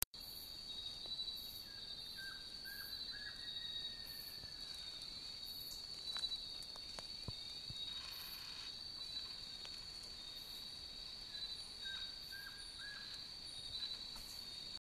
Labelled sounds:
Masked Trogon (Trogon personatus)
- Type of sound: song
- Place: Santa Cecilia, Serrania de San Lucas, Colombia
- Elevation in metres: 1550
- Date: 2010-01-10 06:00